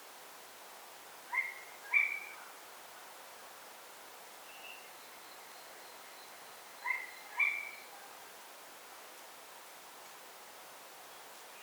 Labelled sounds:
Tawny Owl (Strix aluco)